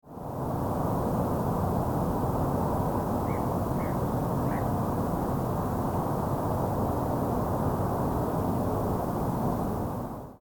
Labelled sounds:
Black-headed Gull (Chroicocephalus ridibundus)
- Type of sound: nocturnal flight call
- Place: Pihlajamäki, Helsinki, Uusimaa, Finland
- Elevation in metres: 40
- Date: 2020-04-01 22:26